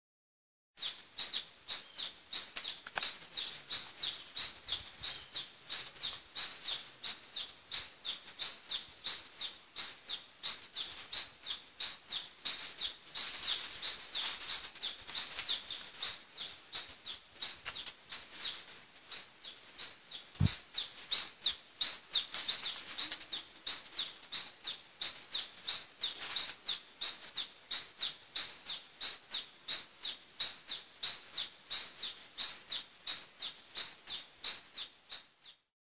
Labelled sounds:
Little Spiderhunter (Arachnothera longirostra)
- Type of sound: call
- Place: Neelikkal, Silent Valley National Park (near Padavayal), Palakkad, Kerala, India
- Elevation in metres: 950
- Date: 2014-02-07 10:00
- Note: incessantly calling from a thicket about 15 ft high and 50 ft away. Thanks to Mr. Sathyan Meppayur, Member XC, who identified the recording